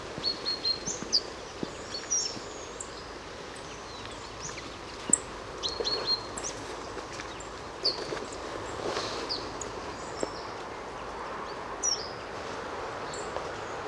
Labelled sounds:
Yellowhammer (Emberiza citrinella)
- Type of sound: descending buzz, flight call
- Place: Audinghen, Pas-de-Calais, Hauts-de-France, France
- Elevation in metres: 60
- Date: 2020-10-03 07:30